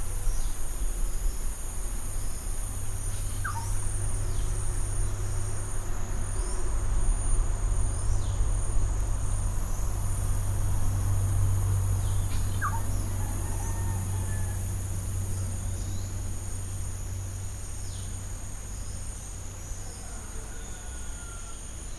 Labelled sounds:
Black-bellied Wren (Pheugopedius fasciatoventris)
- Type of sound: song